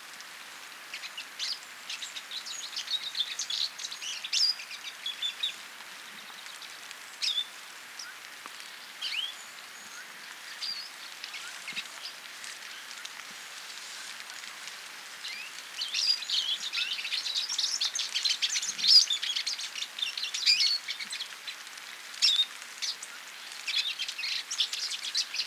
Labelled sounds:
Black-chinned Siskin (Spinus barbatus)